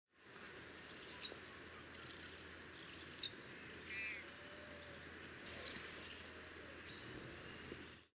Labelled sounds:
Tufted Tit-Spinetail (Leptasthenura platensis)
- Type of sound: call
- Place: San Jose de las Salinas, Córdoba, Argentina
- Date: 2013-10-25 09:00